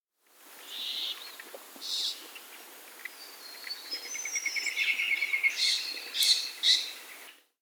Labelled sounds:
Topknot Pigeon (Lopholaimus antarcticus)
- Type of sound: call
- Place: Eungella, Mackay Regional, Queensland, Australia
- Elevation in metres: 800
- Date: 2018-09-07 17:00
- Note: Harsh, scraping calls and squeals as birds squabble in a fruiting tree